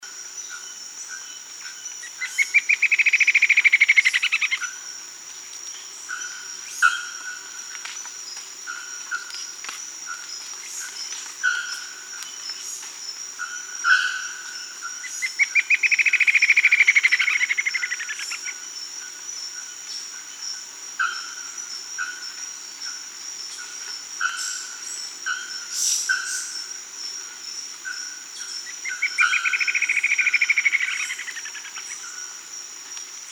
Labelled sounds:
Bahia Antwren (Herpsilochmus pileatus)
- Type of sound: song
- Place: Camamu, BA. Near Orojó, Brazil
- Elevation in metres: 160
- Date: 2001-11-04 05:52